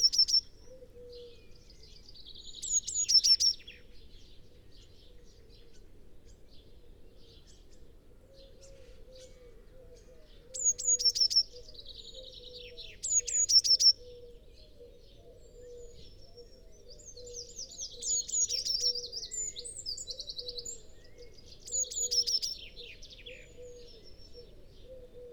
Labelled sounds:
Eurasian Blue Tit (Cyanistes caeruleus)
- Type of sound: call